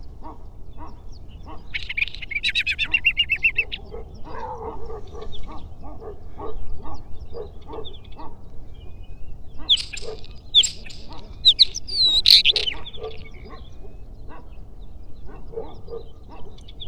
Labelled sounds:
Isabelline Wheatear (Oenanthe isabellina)
- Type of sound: imitation, song
- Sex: male
- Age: adult
- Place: Ulaanbaatar, Xan-Uul, Ulaanbaatar, Mongolia
- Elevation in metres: 1500
- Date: 2023-06-06 04:49